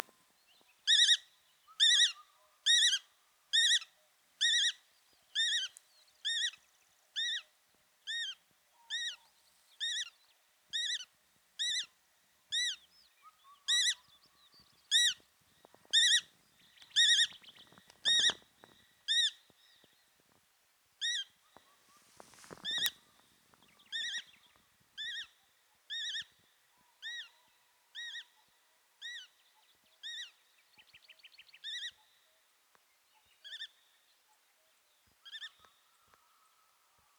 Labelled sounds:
Black-tailed Godwit (Limosa limosa)
- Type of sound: alarm call
- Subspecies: melanuroides
- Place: Belogorskiy rayon, Amurskaya oblast', Russian Federation
- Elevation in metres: 170
- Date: 2017-05-30 05:00